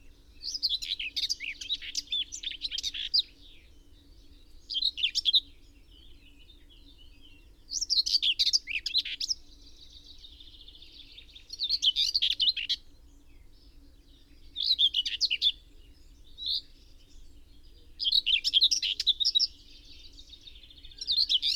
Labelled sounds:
Common Whitethroat (Curruca communis)
- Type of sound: song